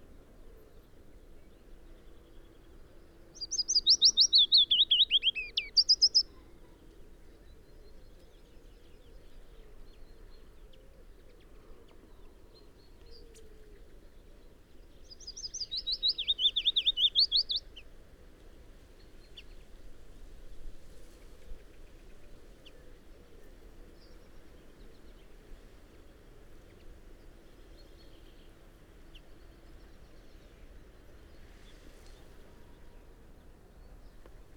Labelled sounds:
Willow Warbler (Phylloscopus trochilus)
- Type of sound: song